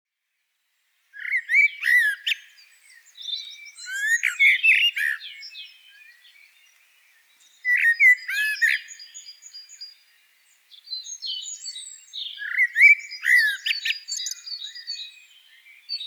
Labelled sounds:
Common Blackbird (Turdus merula)
- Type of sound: dawn song
- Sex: male
- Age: adult
- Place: Essen-Werden, Ruhrgebiet, Nordrhein-Westfalen, Germany
- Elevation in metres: 100
- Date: 2018-04-02 06:36
- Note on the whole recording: 98 - FA18